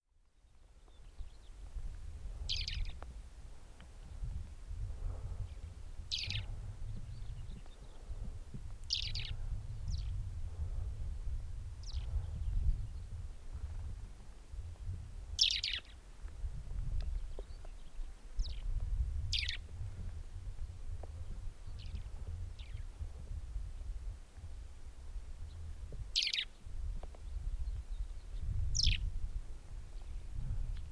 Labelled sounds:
Asian Short-toed Lark (Alaudala cheleensis)
- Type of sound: call
- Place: Sweet Gobi Geolodge, Mongolia
- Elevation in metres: 1400
- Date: 2019-07-24 08:00